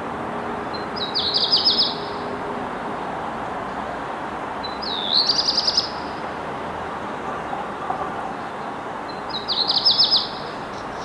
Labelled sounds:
Black Redstart (Phoenicurus ochruros)
- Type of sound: song